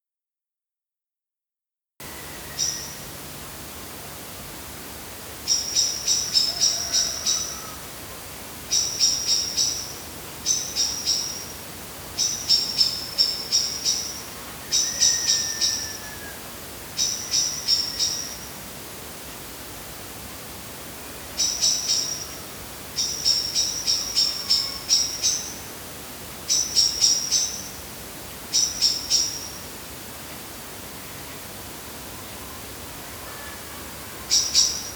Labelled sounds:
Common Blackbird (Turdus merula)
- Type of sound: alarm call
- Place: Santa Maria, Mato Santo Espírito(near Tavira), Tavira, Faro, Portugal
- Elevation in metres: 30
- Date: 2018-09-12 06:50